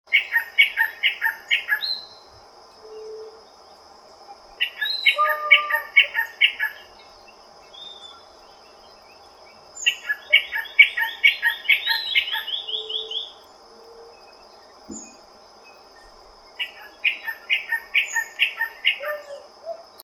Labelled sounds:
Jet Antbird (Cercomacra nigricans)
- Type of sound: song
- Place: Talauta, El Peñón, Cundinamarca, Colombia
- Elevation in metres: 1000
- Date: 2020-02-01 09:30